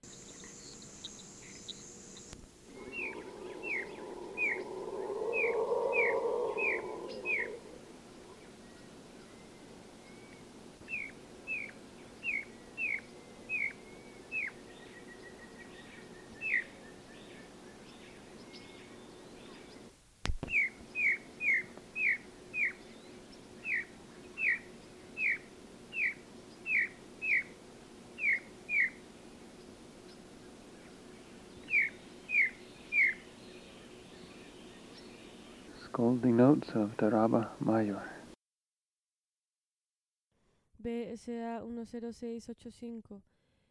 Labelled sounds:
Great Antshrike (Taraba major)
- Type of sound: call
- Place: Arauca, Arauca, Caño Limón, Colombia
- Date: 1991-01-28